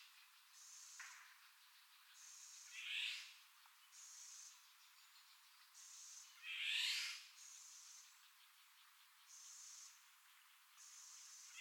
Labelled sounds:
Eurasian Golden Oriole (Oriolus oriolus)